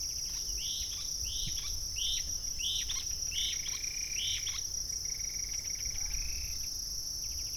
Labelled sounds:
Yellow-bellied Elaenia (Elaenia flavogaster)
- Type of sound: song
- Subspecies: flavogaster
- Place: Santa Isabel, São Gonçalo, Rio de Janeiro, Brazil
- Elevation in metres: 100
- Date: 2020-03-06 07:30